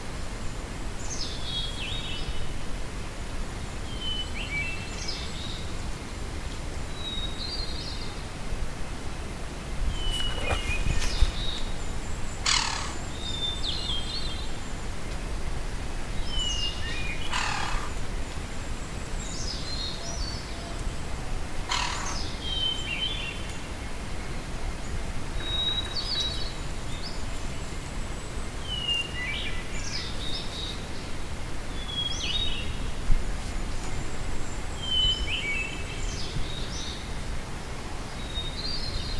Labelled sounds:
Williamson's Sapsucker (Sphyrapicus thyroideus)
- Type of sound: call, call and drum
- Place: United States Robber's Creek, Plumas County, California, United States
- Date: 2010-06-08 08:05